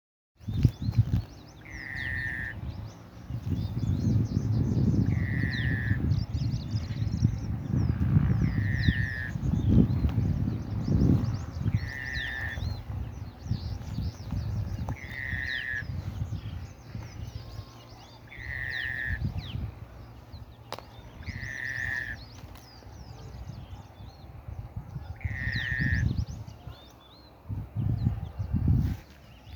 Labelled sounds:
Brubru (Nilaus afer)
- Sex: male
- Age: adult
- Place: oldonyosambu, Arusha Region, Tanzania
- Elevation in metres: 1800
- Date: 2020-11-14 10:00
- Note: both sex were together on top of tree like 4meter